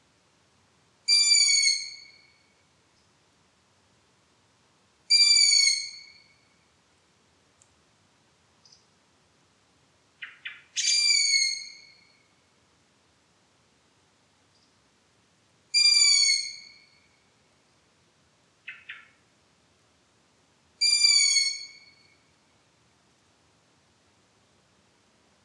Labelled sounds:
Long-eared Owl (Asio otus)
- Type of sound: begging call